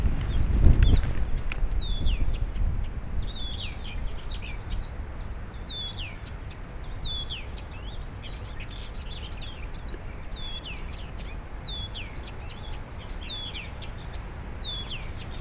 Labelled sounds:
Blyth's Reed Warbler (Acrocephalus dumetorum)
- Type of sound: song
- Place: Ammerland (near Edewecht), Niedersachsen, Germany
- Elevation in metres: 0
- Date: 2020-06-06 09:46
- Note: singt die typische Tonleiter uns sitzt dabei recht frei; mit zunehmendem Wind wird er stiller und zeigt sich seltener